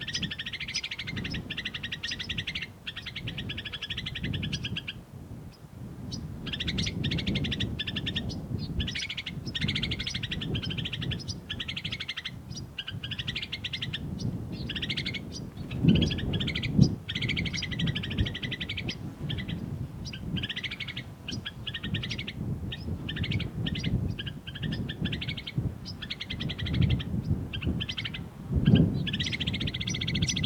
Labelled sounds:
White-winged Snowfinch (Montifringilla nivalis)